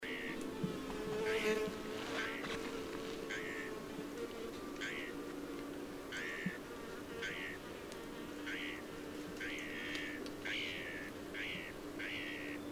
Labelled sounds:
Hooded Grosbeak (Hesperiphona abeillei)
- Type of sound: begging call
- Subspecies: pallida
- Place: Mesa de Arturo area, above Urique, Chihuahua, Mexico
- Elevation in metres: 2100
- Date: 2013-08-12 12:30
- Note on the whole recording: subsequently it seemed that these burry calls, rather soft, were coming from a fledged juvenile mostly feeding on its own, but also begging from an adult